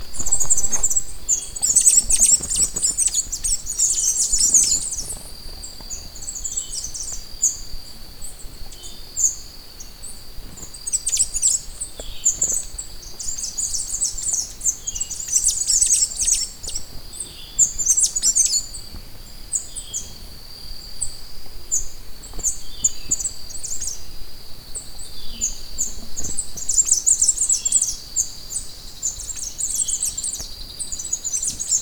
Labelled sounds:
Blue-capped Tanager (Sporathraupis cyanocephala)
- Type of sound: song
- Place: Apa-Apa, La Paz, BO, Bolivia
- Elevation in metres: 2400
- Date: 2005-12-04 18:19
- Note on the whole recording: track T513. Habitat: Cloudforest. Weather: Clearish, drizzle later. Perch height: 2m. Distance to observer: 10m. Id-ed by: Sight. Sex of main vocalizer: ?. Number vocalizing: 3